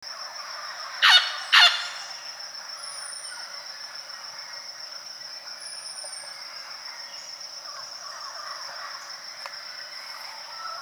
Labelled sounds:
Southern Mealy Amazon (Amazona farinosa)
- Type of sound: song
- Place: Teixeira de Freitas, Teixeira de Freitas, Bahia, Brazil
- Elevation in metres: 120
- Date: 2019-09-23 06:00